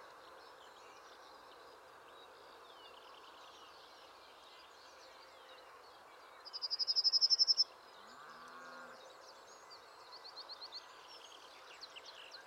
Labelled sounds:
Yellowhammer (Emberiza citrinella)